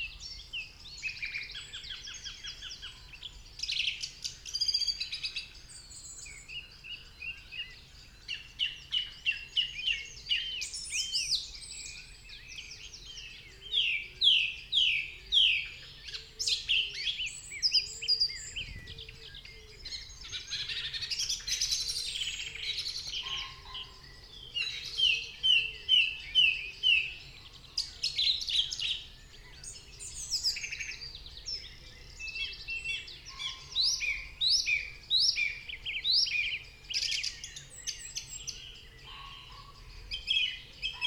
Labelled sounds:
Song Thrush (Turdus philomelos)
- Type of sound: song